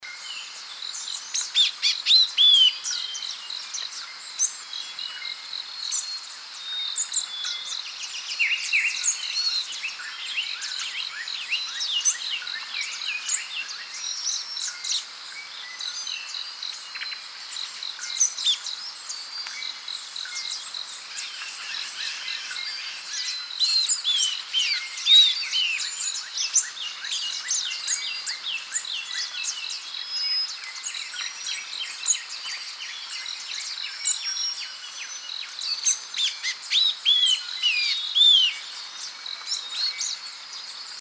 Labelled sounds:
Cinnamon Ibon (Hypocryptadius cinnamomeus)
- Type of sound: call, song
- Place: New Bataan, Compostela Valley, Davao Region, Philippines
- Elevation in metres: 1200
- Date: 2020-02-15 06:08